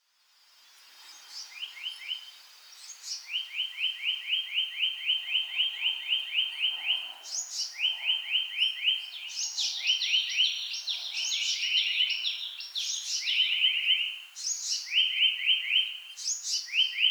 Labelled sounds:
Black-naped Monarch (Hypothymis azurea)
- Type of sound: song
- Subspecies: styani
- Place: Phou Phamarn Rock View Point, Phou Hin Poun NPA, Khammouane, Laos
- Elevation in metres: 480
- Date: 2023-06-04 17:45
- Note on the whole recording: At least two birds, singing and calling. Hill Prinia in background?